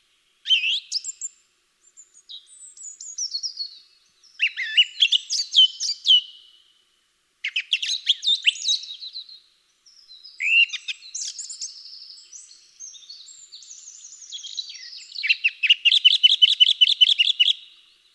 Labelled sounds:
Song Thrush (Turdus philomelos)
- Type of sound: song